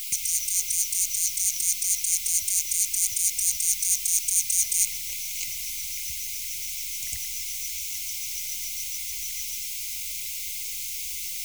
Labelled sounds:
Tindale's Shield-back (Oligodectoides tindalei)
- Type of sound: calling song
- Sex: male
- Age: adult
- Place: West Stirling Range National Park, Parking place Mt. Trio, Australia
- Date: 1989-04-20 20:00
- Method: studio recording
- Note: Filename: olti8907.wav; tape no.: S1/89B